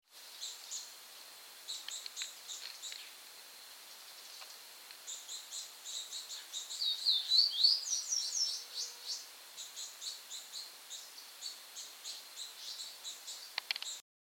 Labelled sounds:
Golden-crowned Warbler (Basileuterus culicivorus)
- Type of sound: song
- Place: Belo Oriente, Minas Gerais, Brazil
- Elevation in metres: 260
- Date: 2014-03-19 09:00